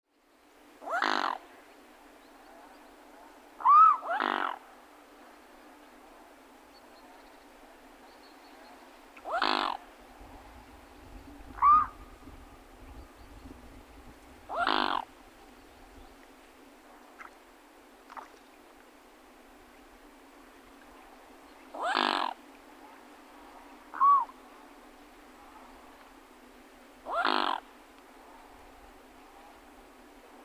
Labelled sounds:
Mute Swan (Cygnus olor)
- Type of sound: call
- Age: adult, juvenile
- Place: Gmina Iłowo-Osada, Działdowo County, Warmian-Masurian Voivodeship, Poland
- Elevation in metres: 130
- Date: 2014-10-15 11:00